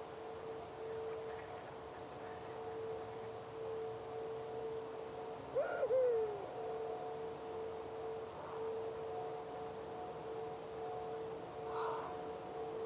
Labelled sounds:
Eurasian Eagle-Owl (Bubo bubo)
- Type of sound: song